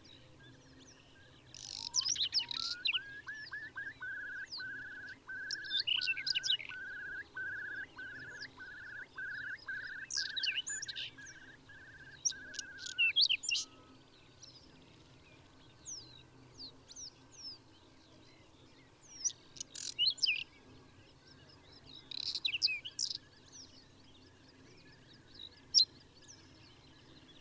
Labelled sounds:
Whinchat (Saxicola rubetra)
- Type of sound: song